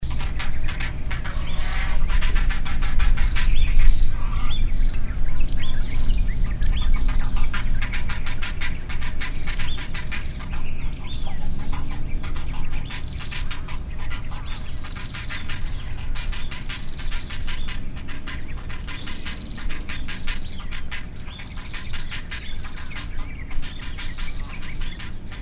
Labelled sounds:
Grey Heron (Ardea cinerea)
- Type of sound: call, calls at nest
- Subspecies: jouyi
- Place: Kuala Selangor, Selangor, Malaysia
- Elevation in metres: 1
- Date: 2011-09-11 06:10